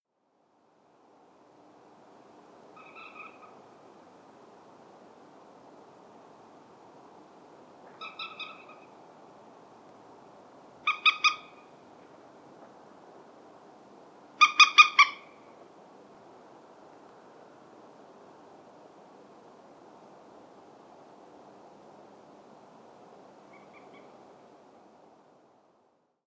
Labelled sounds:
Common Moorhen (Gallinula chloropus)
- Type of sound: flight call
- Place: Arnhem, Arnhem, Gelderland, Netherlands
- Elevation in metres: 10
- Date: 2018-03-15 00:51